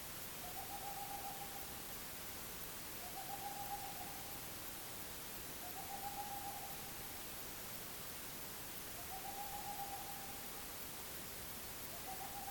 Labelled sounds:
Boreal Owl (Aegolius funereus)